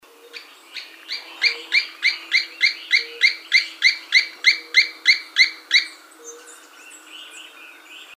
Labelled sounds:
Stripe-necked Tody-Tyrant (Hemitriccus striaticollis)
- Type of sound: song
- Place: Morro de Calzada, San Martin, Peru
- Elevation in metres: 1000
- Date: 2009-12-21 06:40